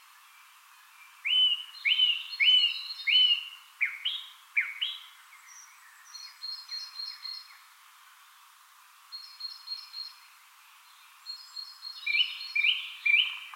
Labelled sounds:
Song Thrush (Turdus philomelos)
- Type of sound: song